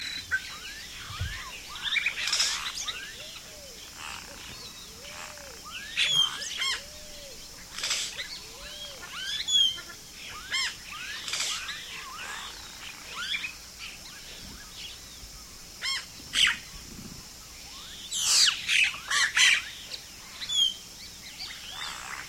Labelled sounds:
Yellow-rumped Cacique (Cacicus cela)
- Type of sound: song
- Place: Cocha Cashu Biological Station, Manu National Park, Peru
- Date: 2004-12-01 07:00
- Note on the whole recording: 4 males, singing in front of 2 females, up in tree at colony site. Distance to observer: 7m. One of four cuts in collection